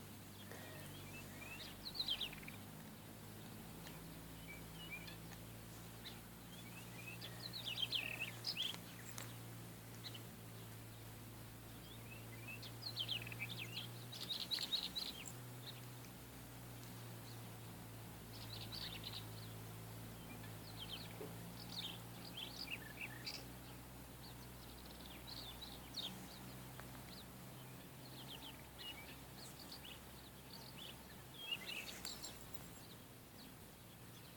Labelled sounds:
White-crowned Wheatear (Oenanthe leucopyga)
- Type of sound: song
- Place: Errachidia Province, Meknès-Tafilalet, Morocco
- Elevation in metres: 750
- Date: 2016-03-15 18:00